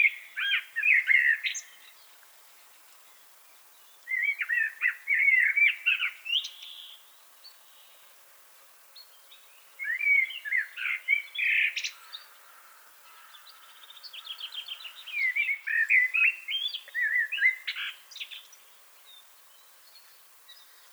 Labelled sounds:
Common Blackbird (Turdus merula)
- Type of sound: song